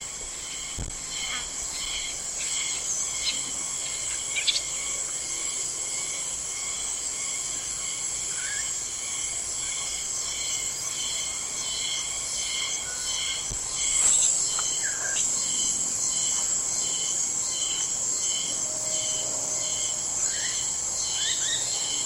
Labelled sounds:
White-rumped Triller (Lalage leucopygialis)
- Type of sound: call
- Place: Bogani Nani Wartabone National Park, Sulawesi, Indonesia
- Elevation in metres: 360
- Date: 2014-09-15 15:30